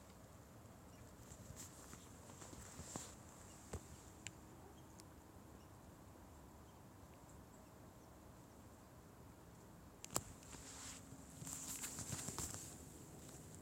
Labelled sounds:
Water Rail (Rallus aquaticus)
- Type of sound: call